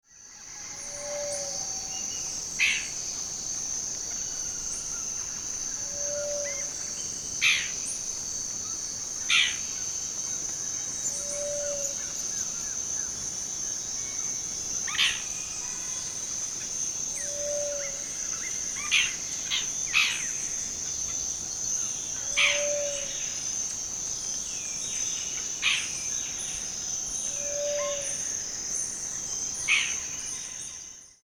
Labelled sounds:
Blackish Antbird (Cercomacroides nigrescens)
- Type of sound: call
- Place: Maripasoula, Grand Inini, French Guiana
- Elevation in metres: 90
- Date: 2011-10-04